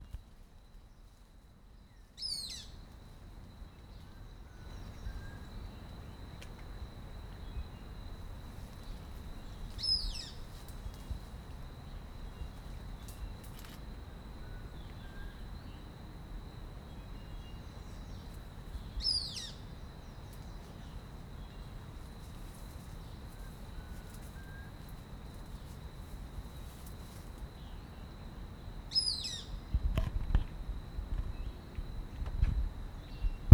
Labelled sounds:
White-rumped Hawk (Parabuteo leucorrhous)
- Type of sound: song
- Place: El Moral, San Cristóbal-Antioquia, Colombia
- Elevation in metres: 2300
- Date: 2016-10-19 08:30
- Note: Ave perchada en un árbol a 6 metros del suelo. Archivo WAV disponible